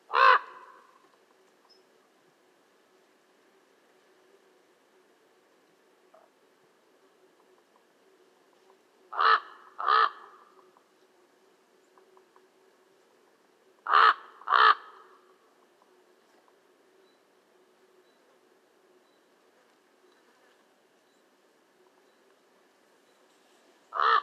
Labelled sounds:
Northern Raven (Corvus corax)
- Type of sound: call